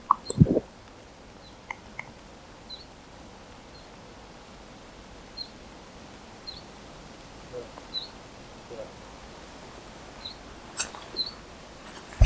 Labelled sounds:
Common Chiffchaff (Phylloscopus collybita)
- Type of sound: aberrant
- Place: Vogelkijkhut Lettelberter Petten (near Lettelbert), Westerkwartier, Groningen, Netherlands
- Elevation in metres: 0
- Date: 2022-09-26 11:00